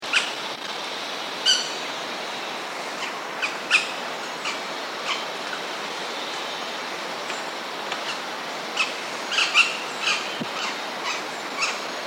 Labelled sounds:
Rose-fronted Parakeet (Pyrrhura roseifrons)
- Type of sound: Calls, perched
- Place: Serranía Pilón, Pilón Lajas Biosphere Reserve, Beni, Bolivia
- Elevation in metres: 350
- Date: 1998-02-12 12:10
- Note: A number of birds, feeding in a tree. At 770 m